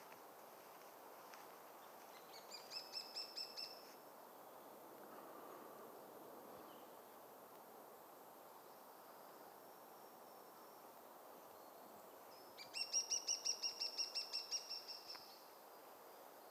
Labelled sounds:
Lesser Spotted Woodpecker (Dryobates minor)
- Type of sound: agitated call, call, territorial
- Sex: male
- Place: Rozendaal, Rozendaal, Gelderland, Netherlands
- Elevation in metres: 80
- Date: 2016-03-18 09:44